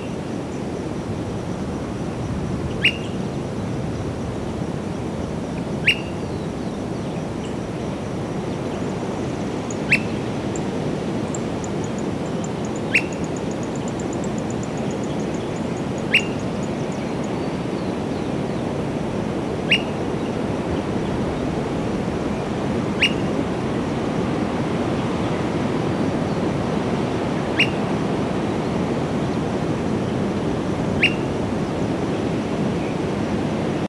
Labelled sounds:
Brown-crested Flycatcher (Myiarchus tyrannulus)
- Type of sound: call